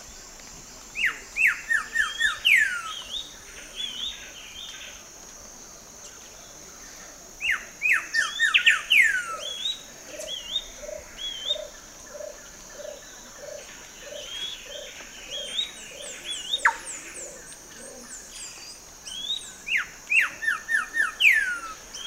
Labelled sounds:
Blue-grey Saltator (Saltator coerulescens)
- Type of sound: song